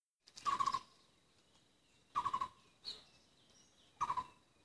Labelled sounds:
Blue-throated Barbet (Psilopogon asiaticus)
- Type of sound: song
- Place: Kaski (near Lekhnath), Gandaki, Western Region, Nepal
- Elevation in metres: 1200
- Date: 2015-03-14 17:00
- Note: Cloudy weather